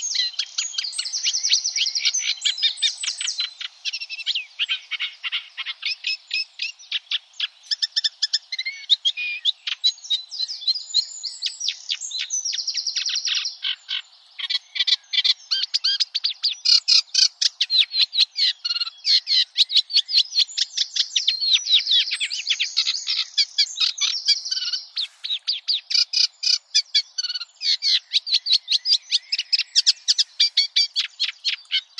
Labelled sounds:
Eurasian Reed Warbler (Acrocephalus scirpaceus)
- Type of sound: song